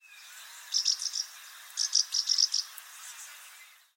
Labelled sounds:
Common House Martin (Delichon urbicum)
- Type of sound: flight call
- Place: Estuário do Âncora, Caminha, Viana do Castelo, Portugal
- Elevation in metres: 0
- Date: 2022-05-21 11:25